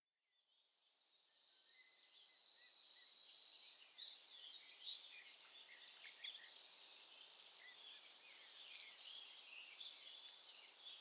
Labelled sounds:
Eurasian Penduline Tit (Remiz pendulinus)
- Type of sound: song
- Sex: male
- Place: Zomerhuisbos, Lauwersmeer, Netherlands
- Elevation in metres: 0
- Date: 2021-05-14 15:16